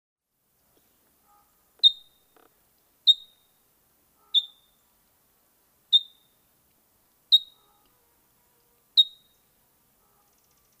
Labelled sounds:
Abert's Towhee (Melozone aberti)
- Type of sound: call
- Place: Patagonia Lake SP, Santa Cruz County, Arizona, United States
- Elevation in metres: 1200
- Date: 2016-12-27 10:41